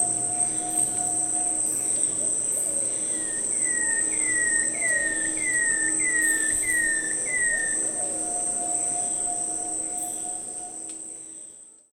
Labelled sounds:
Black-throated Antshrike (Frederickena viridis)
- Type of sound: song